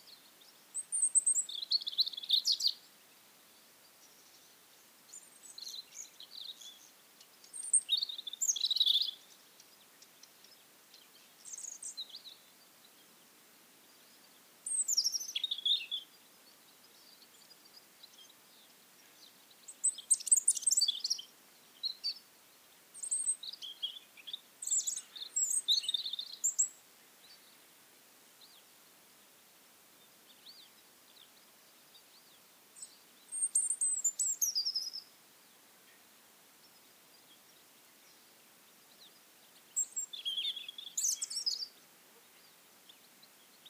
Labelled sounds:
European Robin (Erithacus rubecula)